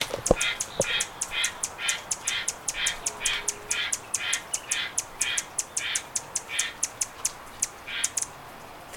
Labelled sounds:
Buff-bellied Hummingbird (Amazilia yucatanensis)
- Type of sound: song
- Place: Estero Llano Grande SP, United States
- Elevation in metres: 20
- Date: 2023-04-21 18:00
- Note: Recorded with my ZOOM H5 Handy Recorder and High Pass Filter applied with Audacity Buff-bellied Hummingbird perching over the feeder singing. The other sound is a frog